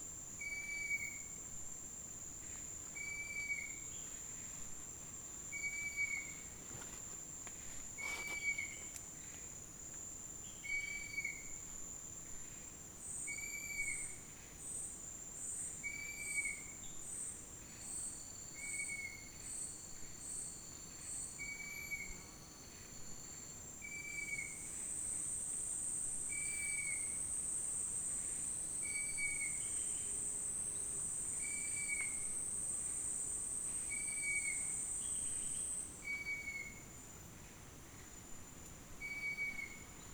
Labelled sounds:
Rufous-crowned Antpitta (Pittasoma rufopileatum)
- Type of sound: song